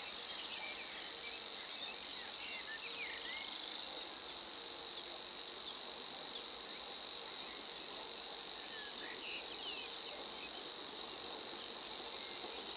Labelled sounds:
Savi's Warbler (Locustella luscinioides)